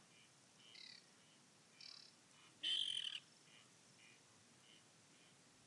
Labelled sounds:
Water Rail (Rallus aquaticus)
- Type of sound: nocturnal flight call
- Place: Lawki Swamp, Biebrzanski NP, Gmina Trzcianne (near Stójka), moniecki, podlaskie, Poland
- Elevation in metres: 100
- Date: 2020-07-01 03:00
- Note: swamp